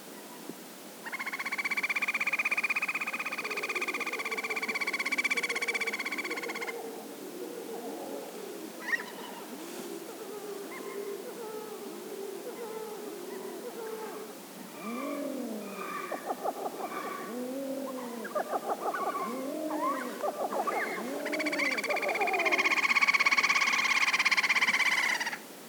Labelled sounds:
Andean Flicker (Colaptes rupicola)